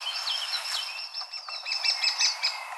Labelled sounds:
Lesser Spotted Woodpecker (Dryobates minor)
- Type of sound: call
- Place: Augsburg, Stadtwald, near Lech km: 49, 6, Germany
- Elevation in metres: 500
- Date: 2014-07-01
- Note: in mixed forest --- probably same bird as XC193970